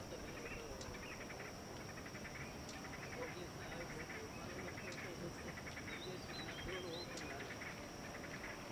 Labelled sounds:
Red Spurfowl (Galloperdix spadicea)
- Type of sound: call
- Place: Tirupati, Chittoor, Andhra Pradesh, India
- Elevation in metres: 140
- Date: 2020-04-01 07:11
- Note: Calling from the trench at Bhupal housing colony/Sechachalam reserve forest